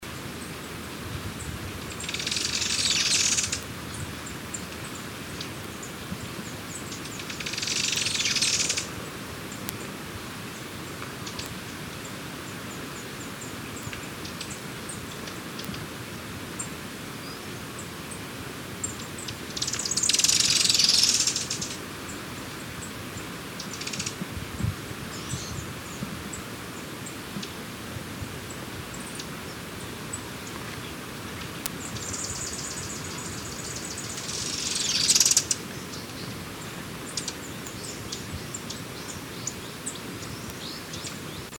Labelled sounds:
Superciliaried Hemispingus (Thlypopsis superciliaris)
- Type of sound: duet
- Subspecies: nigrifrons
- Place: Pichincha: Yanacocha, Volcán Pichincha, Ecuador
- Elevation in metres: 3500
- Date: 1990-12-09